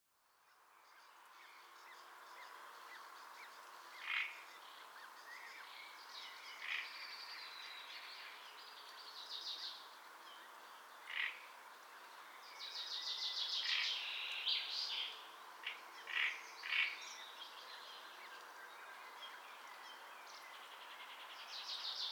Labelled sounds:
Great Reed Warbler (Acrocephalus arundinaceus)
- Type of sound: call, subsong
- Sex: male
- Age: adult
- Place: Vallentunabadet (near Vallentuna), Vallentuna Municipality, Stockholm County, Sweden
- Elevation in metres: 10
- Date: 2022-05-22 07:30
- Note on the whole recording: Long recording